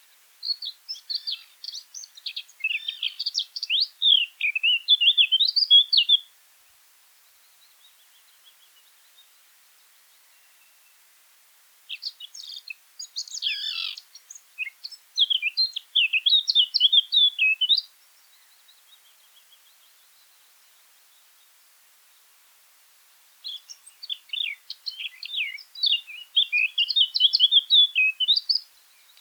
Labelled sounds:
Eurasian Blackcap (Sylvia atricapilla)
- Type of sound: song